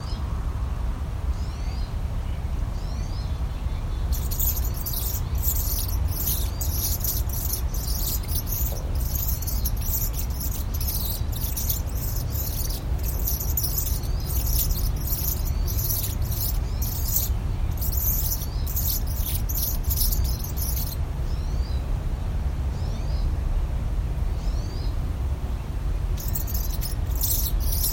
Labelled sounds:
Anna's Hummingbird (Calypte anna)
- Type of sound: song
- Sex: male
- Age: juvenile
- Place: Wedgwood, Seattle, King County, Washington, United States
- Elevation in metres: 100
- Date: 2020-05-08 08:10
- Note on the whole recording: This bird was a first-year male, evident by the smattering of fuchsia feathers all over his head. He was perched in a weigela bush about 5 feet off the ground. This was recorded with Voice Record Pro on iPhone7, normalized to -3dB, and beginning and end trimmed to remove noises by the recordist. The first pass is otherwise unedited; the second pass is after everything below 400 Hz was removed